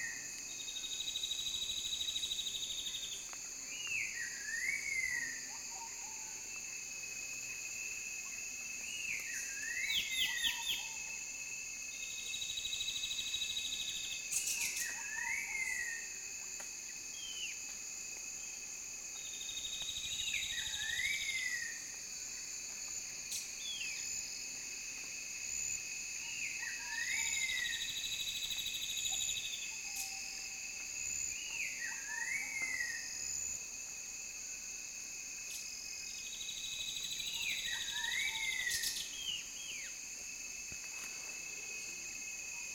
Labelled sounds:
Spot-winged Antbird (Myrmelastes leucostigma)